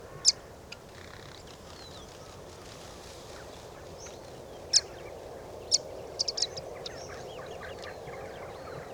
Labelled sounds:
Zitting Cisticola (Cisticola juncidis)
- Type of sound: flight call
- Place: Saint-Quentin-en-Tourmont, Somme, Hauts-de-France, France
- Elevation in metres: 10
- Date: 2020-10-17 07:30